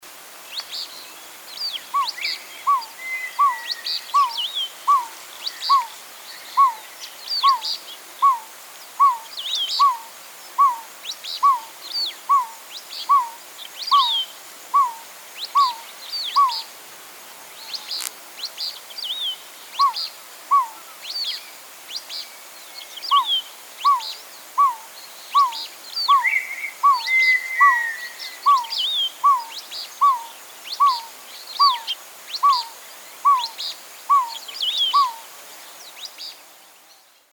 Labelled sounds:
Long-tailed Ground Dove (Uropelia campestris)
- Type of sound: song
- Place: Barreira do Campo, PA, Brazil
- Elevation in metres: 170
- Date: 2002-01-25 14:29
- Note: Single bird perched on bush in cerrado